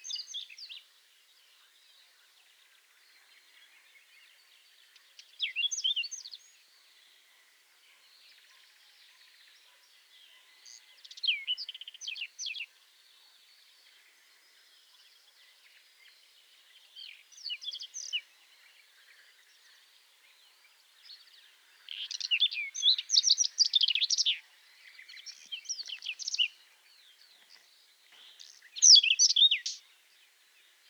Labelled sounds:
Whinchat (Saxicola rubetra)
- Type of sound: song